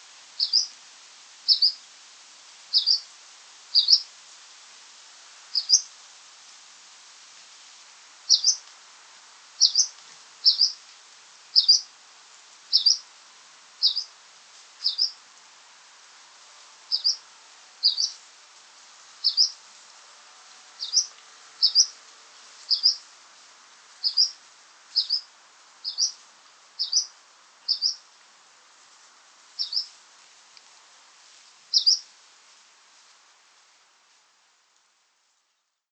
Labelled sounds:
Hume's Leaf Warbler (Phylloscopus humei)
- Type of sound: call